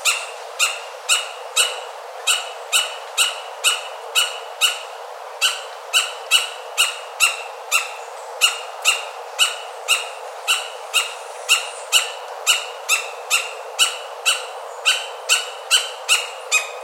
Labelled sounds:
Puerto Rican Woodpecker (Melanerpes portoricensis)